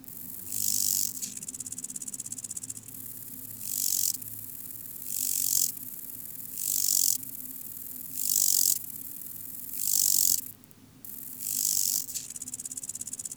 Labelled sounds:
Lesser Marsh Grasshopper (Chorthippus albomarginatus)
- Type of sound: courtship song